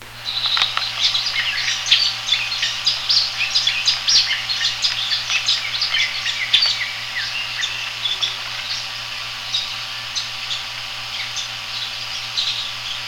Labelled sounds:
Curve-winged Sabrewing (Pampa curvipennis)
- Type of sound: lekking?
- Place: Tamaulipas, Rancho del Cielo, Mexico
- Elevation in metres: 1280
- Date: 1983-06-06
- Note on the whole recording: Interesting gurgling near middle of recording seems to be the peak of display